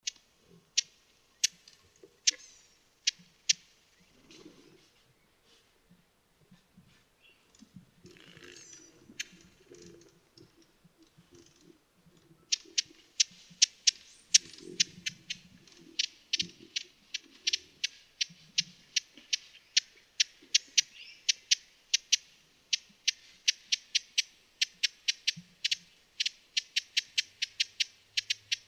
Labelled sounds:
Broad-billed Hummingbird (Cynanthus latirostris)
- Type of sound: call
- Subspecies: magicus
- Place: Cañón Cieneguilla, Alamos, Sonora, MX, Mexico
- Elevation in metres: 500
- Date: 2014-12-17 07:55
- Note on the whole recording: calls (extended rattle of single notes) of perched adult male (hovering briefly at end; hummingbird hovering at start was a Violet-crowned with a couple of faint ticks)